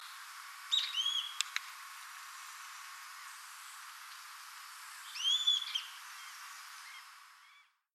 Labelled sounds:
Southern Beardless Tyrannulet (Camptostoma obsoletum)
- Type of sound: call
- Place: Mindo, Pichincha, Ecuador
- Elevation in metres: 1200
- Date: 2015-04-11 09:00